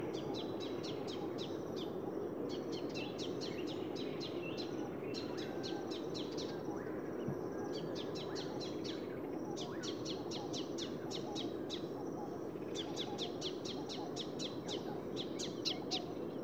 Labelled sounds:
Scarlet-chested Sunbird (Chalcomitra senegalensis)
- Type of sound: call
- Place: Forêt de Bängr-Weoogo, Ouagadougou, Burkina Faso
- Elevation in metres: 300
- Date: 2012-12-18 07:00